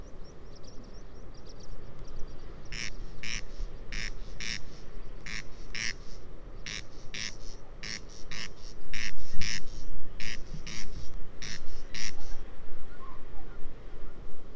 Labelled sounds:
Corn Crake (Crex crex)
- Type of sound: song
- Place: Tory Island, County Donegal, County Donegal, Ireland
- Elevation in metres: 10
- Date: 2023-06-16 23:30